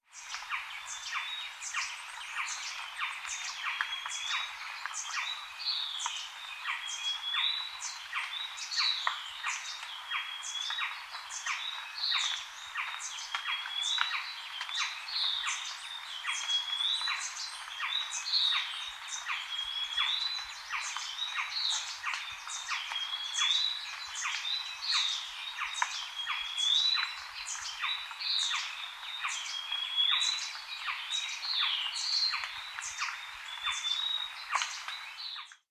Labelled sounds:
Rufous-vented Tapaculo (Scytalopus femoralis)